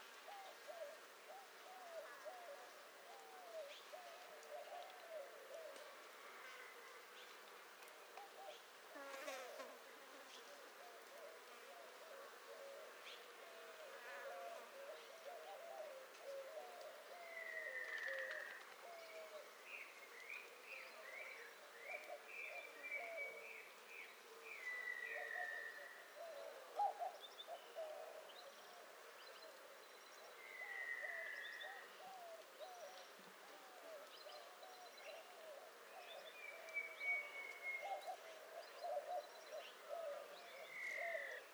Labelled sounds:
Montezuma Quail (Cyrtonyx montezumae)